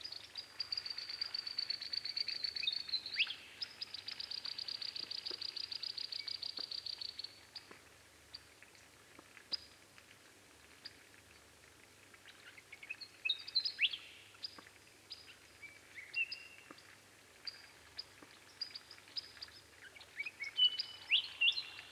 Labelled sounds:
Black-fronted Dotterel (Elseyornis melanops)
- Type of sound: call